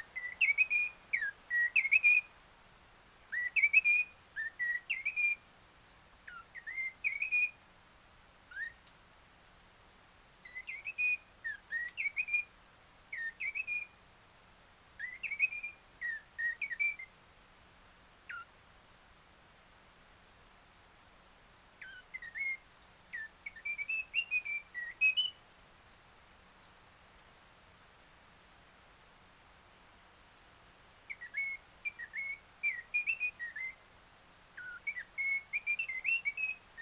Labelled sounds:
Munchique Wood Wren (Henicorhina negreti)
- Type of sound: song